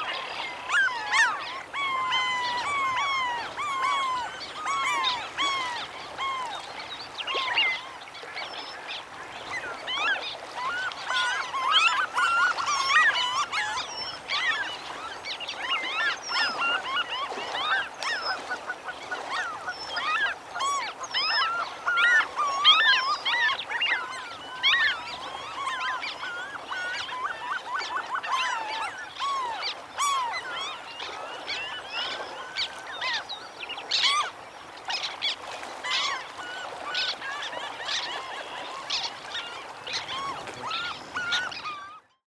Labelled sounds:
Franklin's Gull (Leucophaeus pipixcan)
- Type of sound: call